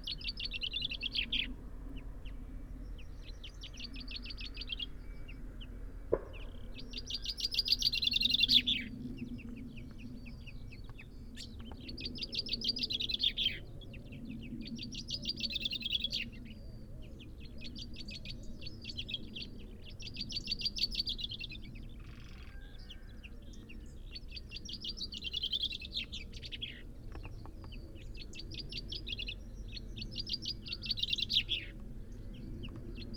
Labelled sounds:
Common Chaffinch (Fringilla coelebs)
- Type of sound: song